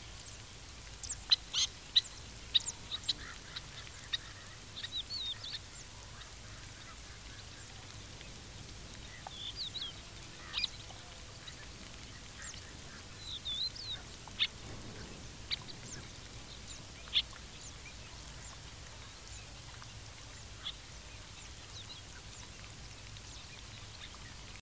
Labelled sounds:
Little Tern (Sternula albifrons)
- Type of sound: flight call